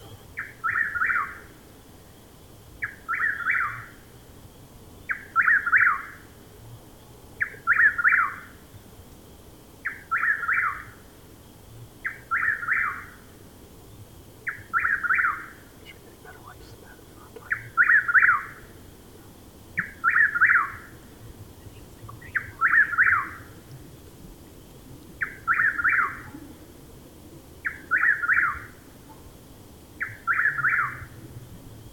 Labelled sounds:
Chuck-will's-widow (Antrostomus carolinensis)
- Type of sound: song
- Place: Payson Ln, Orleans, Barnstable County, Massachusetts, United States
- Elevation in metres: 5
- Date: 2010-05-08 20:24
- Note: One of two birds singing